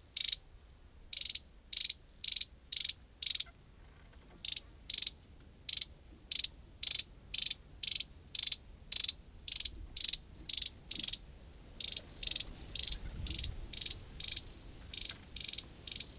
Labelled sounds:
Long-billed Crombec (Sylvietta rufescens)
- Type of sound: call